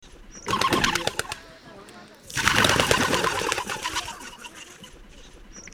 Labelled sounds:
White-collared Pigeon (Columba albitorques)
- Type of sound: wing noise
- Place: Jemma Valley, Ethiopia
- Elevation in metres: 1500
- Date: 2014-12-20 07:30
- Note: wing noise from a small flock of this species flushing off an agricultural plot adjacent to a rocky cliff and dry scrub